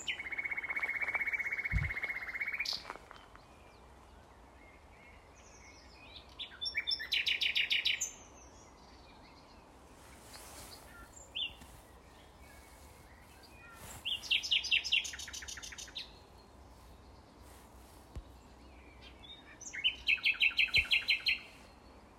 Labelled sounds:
Common Nightingale (Luscinia megarhynchos)
- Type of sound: song